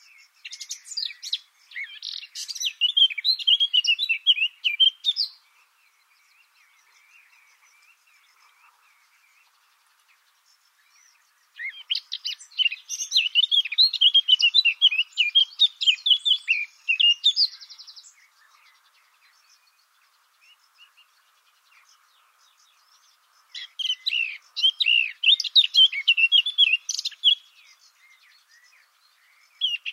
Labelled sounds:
Eurasian Blackcap (Sylvia atricapilla)
- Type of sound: song